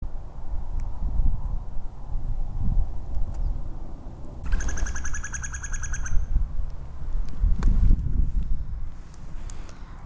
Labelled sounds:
Common Cuckoo (Cuculus canorus)
- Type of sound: call
- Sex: female
- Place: Surgutsky District, Khanty-Mansiyskiy avtonomnyy okrug, Russian Federation
- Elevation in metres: 80
- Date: 2018-06-02 10:30